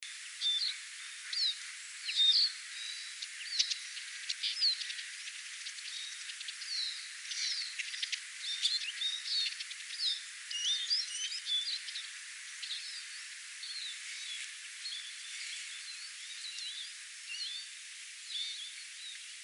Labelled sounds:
Eurasian Siskin (Spinus spinus)
- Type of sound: call
- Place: Augsburg, Siebentischwald, east Siebenbrunner Quellflur, Germany
- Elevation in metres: 500
- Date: 2014-10-15 09:30
- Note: same birds as in background XC198918-- in mixed forest